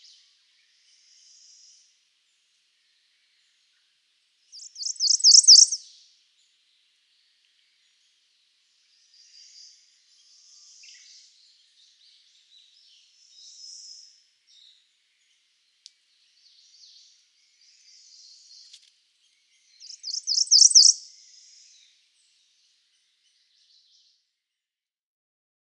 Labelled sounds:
Ijima's Leaf Warbler (Phylloscopus ijimae)
- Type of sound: song